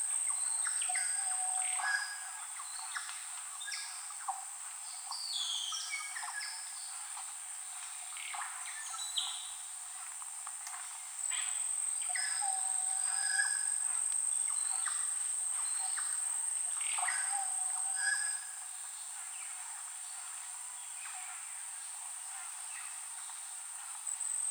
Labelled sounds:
Band-tailed Oropendola (Cacicus latirostris)
- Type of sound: song